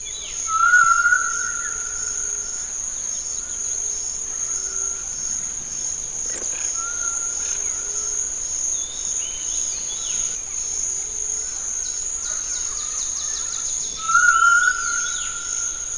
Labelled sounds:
Thicket Tinamou (Crypturellus cinnamomeus)
- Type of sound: song
- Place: La Pesca area, Tamaulipas, Mexico
- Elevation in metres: 0
- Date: 2000-06-09 17:00
- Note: ID certainty 100%. (Archiv. tape 105 side B track 3 seq. A)